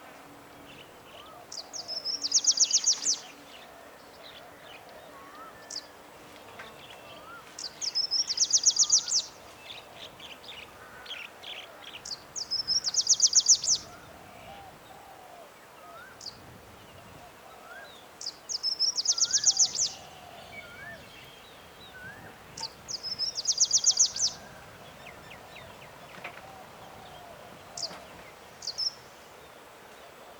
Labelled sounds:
Grey-breasted Prinia (Prinia hodgsonii)
- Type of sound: song
- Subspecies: erro
- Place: Chiang Dao paddies, Thailand
- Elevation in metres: 380
- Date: 2016-02-27 11:12